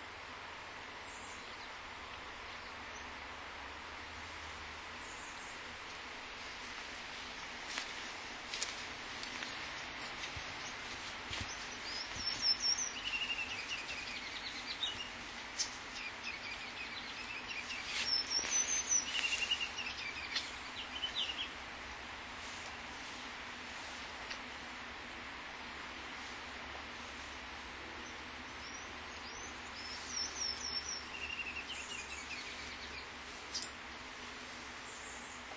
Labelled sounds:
Ruby-crowned Kinglet (Corthylio calendula)
- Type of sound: song